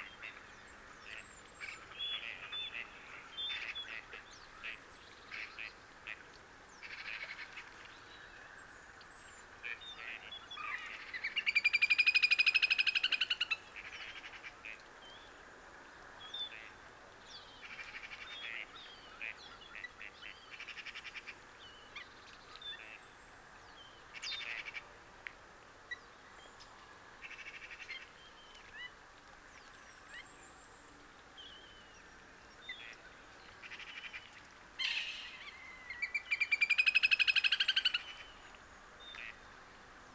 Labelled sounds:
Little Grebe (Tachybaptus ruficollis)
- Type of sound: call